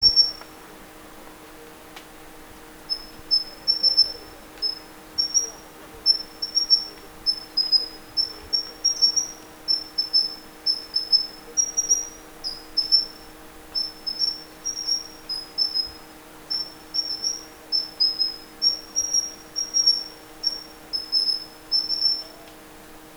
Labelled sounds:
Spotted Elachura (Elachura formosa)
- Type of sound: song
- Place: Sanqing Shan, Jiangxi, China
- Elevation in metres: 900
- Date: 2010-10-02 12:30
- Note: [The altitude maybe inaccurate - perhaps 100m higher]